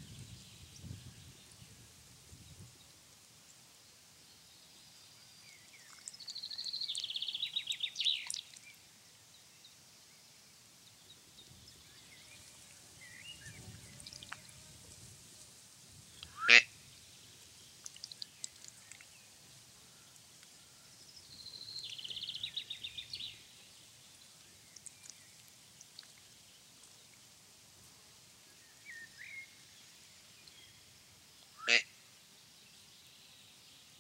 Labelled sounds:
Gadwall (Mareca strepera)
- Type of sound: call